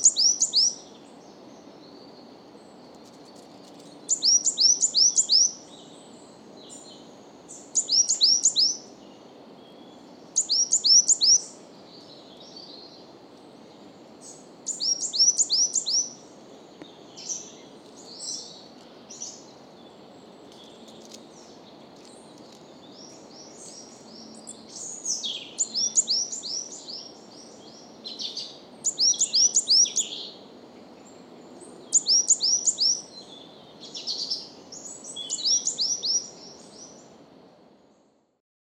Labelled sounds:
Coal Tit (Periparus ater)
- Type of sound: song